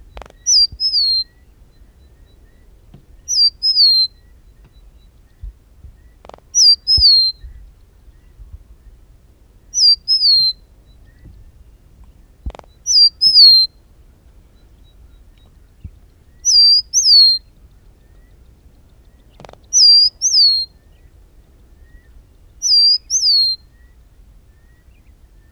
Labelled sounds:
Rufous-naped Lark (Mirafra africana)
- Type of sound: call